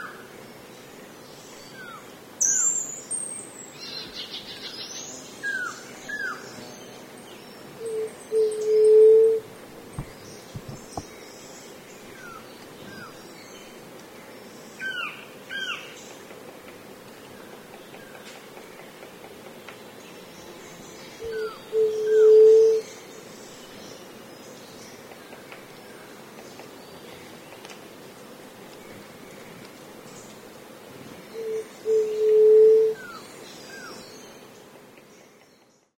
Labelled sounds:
White-tipped Dove (Leptotila verreauxi)
- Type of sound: song